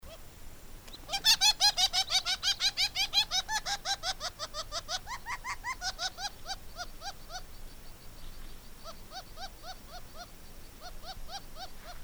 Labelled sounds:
Wattled Jacana (Jacana jacana)
- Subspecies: jacana
- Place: Estancia Pajaro Blanco, Alejandra, San Javier, Santa Fe, Argentina
- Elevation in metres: 70
- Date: 2010-03-21 18:00